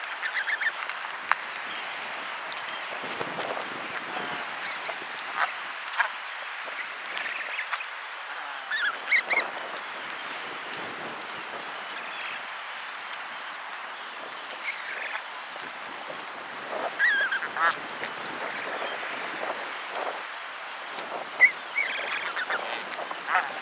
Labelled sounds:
Barnacle Goose (Branta leucopsis)
- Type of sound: begging call
- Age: juvenile
- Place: Jökulsárlón, Iceland
- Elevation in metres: 0
- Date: 2018-08-08 06:00